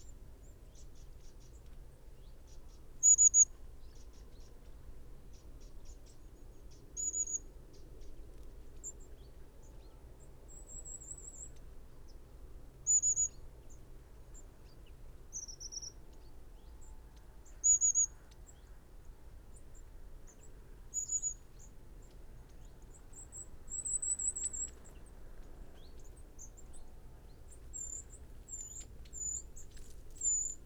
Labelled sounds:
Eurasian Treecreeper (Certhia familiaris)
- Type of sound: call